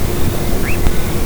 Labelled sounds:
European Nightjar (Caprimulgus europaeus)
- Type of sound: nocturnal flight call
- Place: Solsonès (near Solsona), Lleida, Catalunya, Spain
- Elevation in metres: 700
- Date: 2020-05-13 22:30